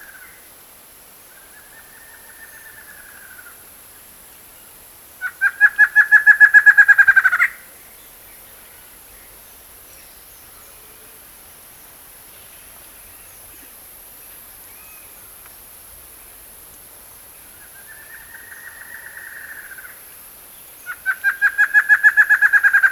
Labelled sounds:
Chestnut-backed Antshrike (Thamnophilus palliatus)
- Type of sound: song